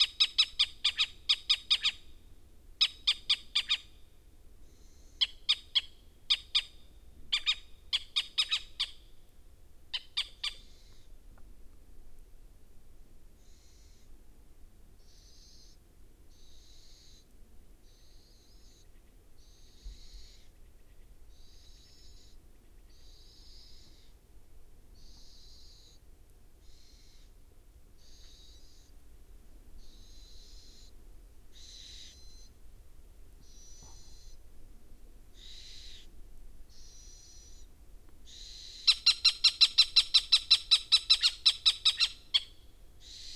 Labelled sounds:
Little Owl (Athene noctua)
- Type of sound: call